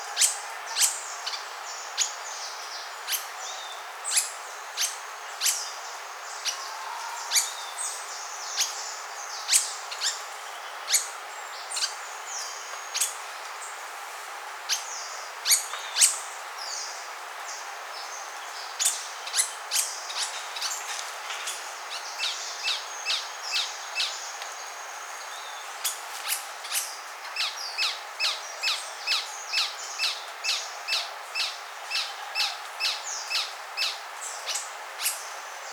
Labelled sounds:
Ochre-bellied Flycatcher (Mionectes oleagineus)